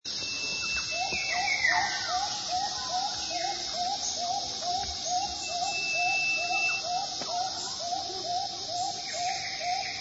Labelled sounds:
Amboyna Cuckoo-Dove (Macropygia amboinensis)
- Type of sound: song
- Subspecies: cinereiceps
- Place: Varirata National Park, National Capital District, Papua New Guinea
- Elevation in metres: 750
- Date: 2007-01-01 06:12